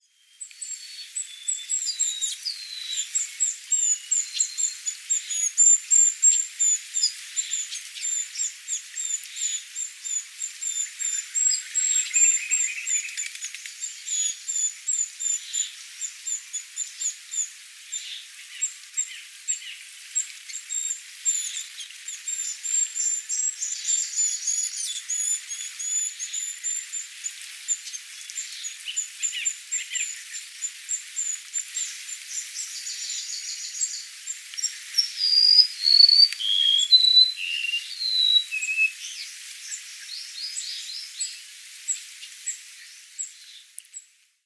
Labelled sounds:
Golden-bellied Gerygone (Gerygone sulphurea)
- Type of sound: begging call, call
- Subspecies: sulphurea
- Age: adult, juvenile
- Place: Mataking Island, Sabah, Malaysia
- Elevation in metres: 10
- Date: 2023-09-20 15:30